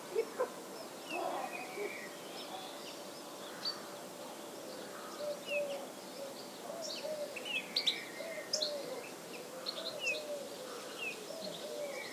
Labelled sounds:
Eurasian Bullfinch (Pyrrhula pyrrhula)
- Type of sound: call, flight call
- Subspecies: pileata
- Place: Knott End-on-Sea, Fylde, Lancashire, England, United Kingdom
- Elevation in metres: 0
- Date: 2021-04-26 07:12